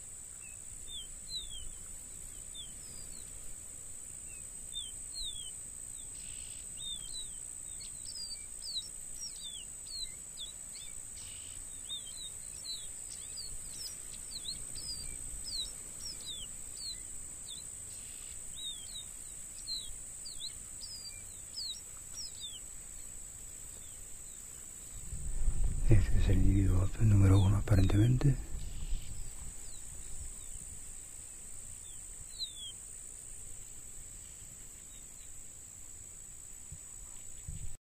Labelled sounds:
Rufous-rumped Seedeater (Sporophila hypochroma)
- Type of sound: song